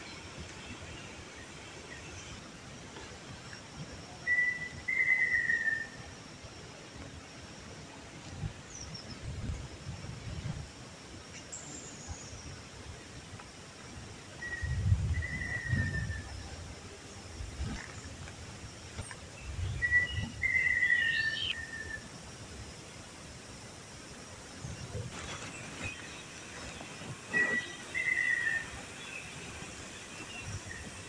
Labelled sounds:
Black-faced Antthrush (Formicarius analis)
- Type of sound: aberrant, song
- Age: adult
- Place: Uria, Falcón, Venezuela
- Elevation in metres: 1400
- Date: 2021-09-30 14:00
- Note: Grabado en Uria, Falcón